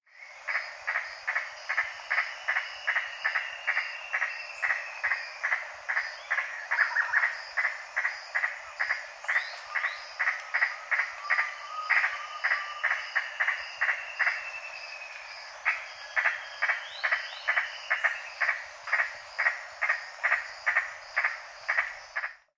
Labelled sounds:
Lettered Aracari (Pteroglossus inscriptus)
- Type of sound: call
- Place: Amazon Manu Lodge, Madre de Dios, Peru
- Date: 2009-07-23 06:00
- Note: ID certainty 100%. (Archiv. tape 543 side A track 90 seq. A)